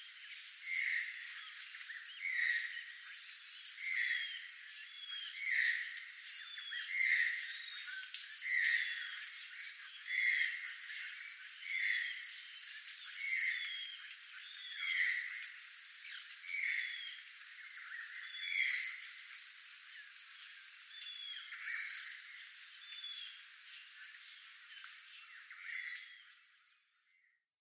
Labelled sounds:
White-chinned Sapphire (Chlorestes cyanus)
- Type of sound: song